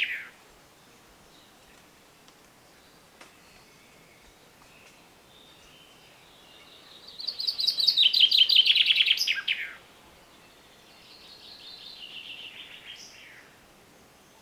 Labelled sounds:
Common Chaffinch (Fringilla coelebs)
- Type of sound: song